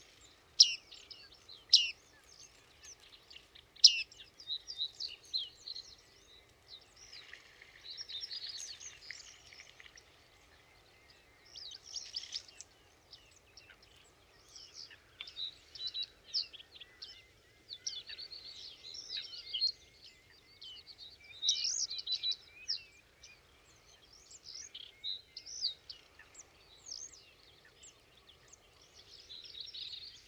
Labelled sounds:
Bearded Reedling (Panurus biarmicus)
- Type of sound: call
- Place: Arrondissement d'Arles (near Arles), Bouches-du-Rhone, Provence-Alpes-Côte d'Azur, France
- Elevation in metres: 0
- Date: 2023-04-10 08:30